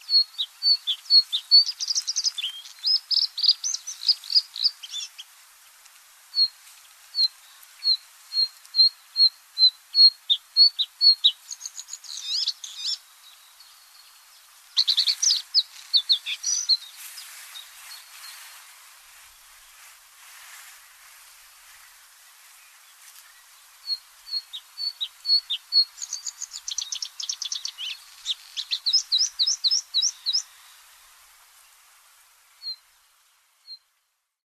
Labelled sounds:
Bluethroat (Luscinia svecica)
- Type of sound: song